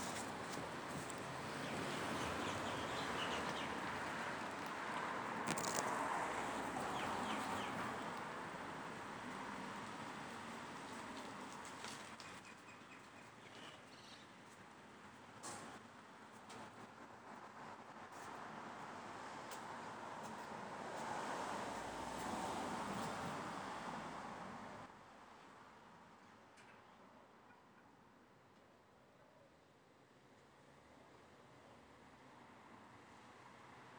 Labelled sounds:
Common Myna (Acridotheres tristis)
- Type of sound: song